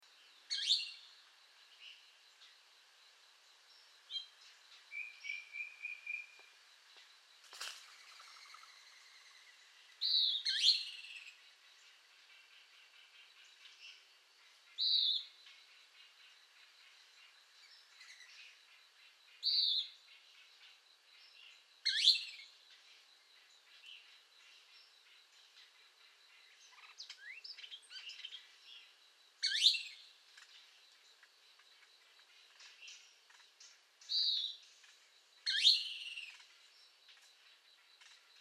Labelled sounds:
Thick-billed Kingbird (Tyrannus crassirostris)
- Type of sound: call
- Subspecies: pompalis
- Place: Guadalupe Canyon, Peloncillo Mountains, Cochise County, Arizona, United States
- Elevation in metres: 1200
- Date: 2020-08-06 05:22